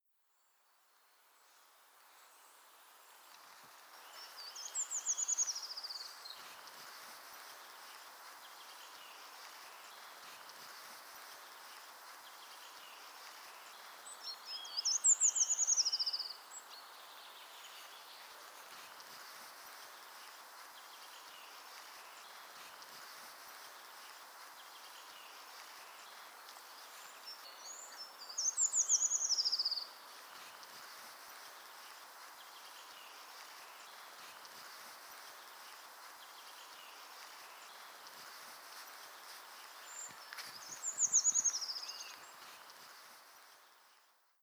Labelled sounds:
Eurasian Treecreeper (Certhia familiaris)
- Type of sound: song
- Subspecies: macrodactyla
- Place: Rozendaal, Rozendaal, Gelderland, Netherlands
- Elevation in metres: 80
- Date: 2017-03-05 11:25